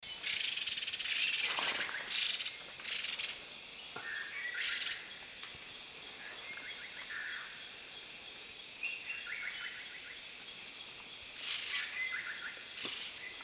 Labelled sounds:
Nonggang Babbler (Stachyris nonggangensis)
- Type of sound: call
- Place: Nonggang Natural Reserve, Guangxi, China
- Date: 2008-07-26 16:00